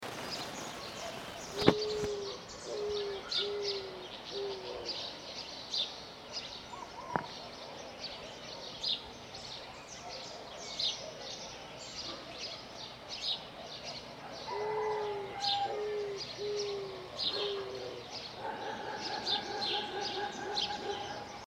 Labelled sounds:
Eared Dove (Zenaida auriculata)
- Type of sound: song
- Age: adult
- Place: Bagé, State of Rio Grande do Sul, Brazil
- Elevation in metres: 240
- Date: 2019-11-23 07:30